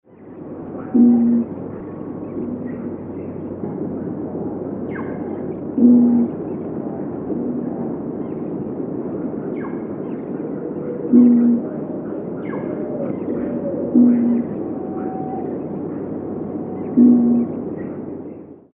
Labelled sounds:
Red-ruffed Fruitcrow (Pyroderus scutatus)
- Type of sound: song
- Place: Muxfeldt, Alto Parana, Paraguay
- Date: 2001-10-26